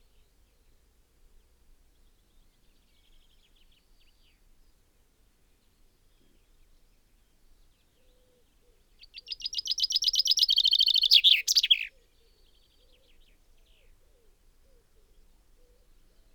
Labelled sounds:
Common Chaffinch (Fringilla coelebs)
- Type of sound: song